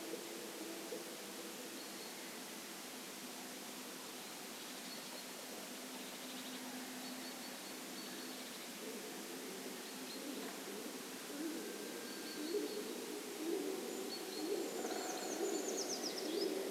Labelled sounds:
Stock Dove (Columba oenas)